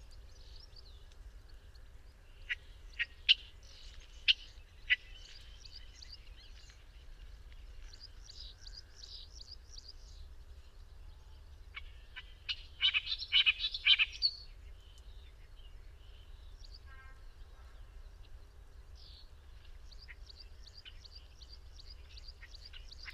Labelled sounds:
Clamorous Reed Warbler (Acrocephalus stentoreus)
- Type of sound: song